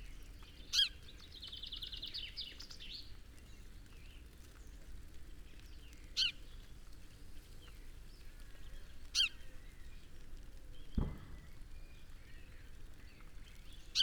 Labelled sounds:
Eurasian Tree Sparrow (Passer montanus)
- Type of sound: call